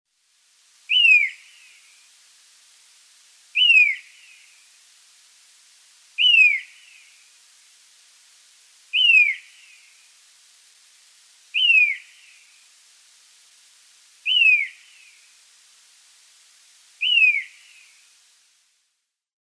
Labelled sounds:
Ocellated Tapaculo (Acropternis orthonyx)
- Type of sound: song
- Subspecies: infuscatus
- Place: Napo: upper Cordillera de los Huacamayos, Ecuador
- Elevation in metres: 2150
- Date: 1997-01-10